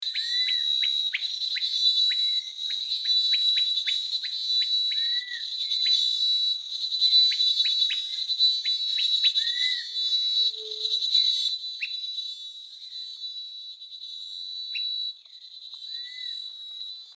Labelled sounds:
Swainson's Flycatcher (Myiarchus swainsoni)
- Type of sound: call
- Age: adult
- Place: Tucavaca area, PN Kaa Iya, Departamento de Santa Cruz, Bolivia
- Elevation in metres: 300
- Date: 2021-11-02 16:33